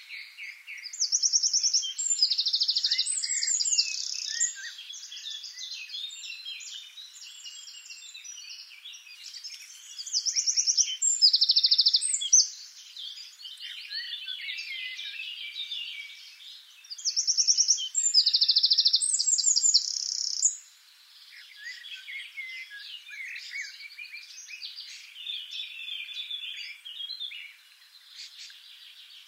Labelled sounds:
Eurasian Wren (Troglodytes troglodytes)
- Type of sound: song